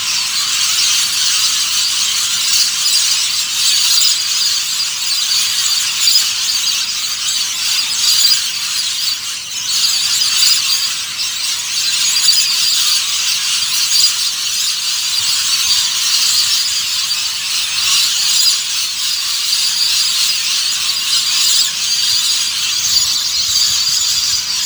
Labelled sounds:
Red-collared Lorikeet (Trichoglossus rubritorquis)
- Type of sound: call